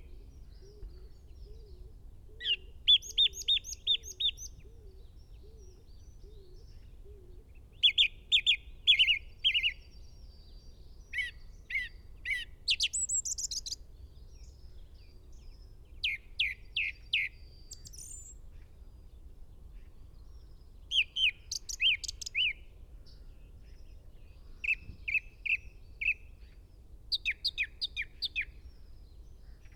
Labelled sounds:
Song Thrush (Turdus philomelos)
- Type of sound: song